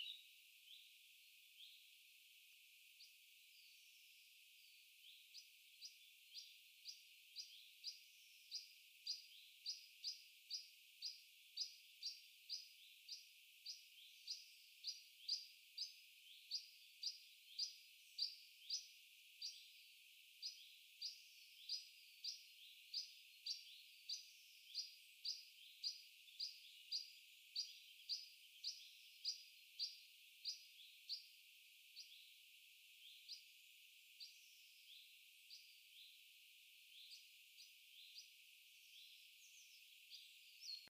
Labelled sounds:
European Pied Flycatcher (Ficedula hypoleuca)
- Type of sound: song